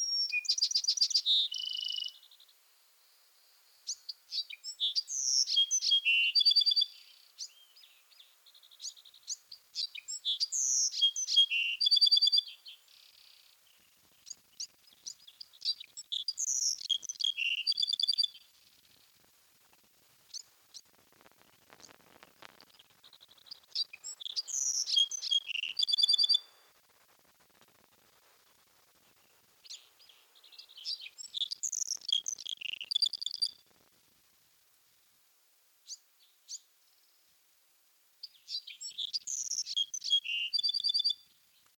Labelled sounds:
Bewick's Wren (Thryomanes bewickii)
- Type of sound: song